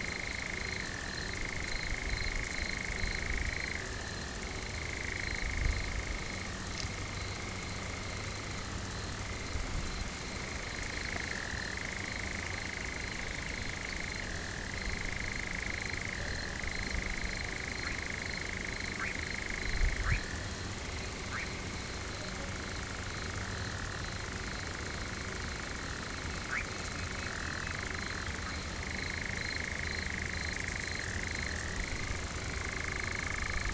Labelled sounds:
European Nightjar (Caprimulgus europaeus)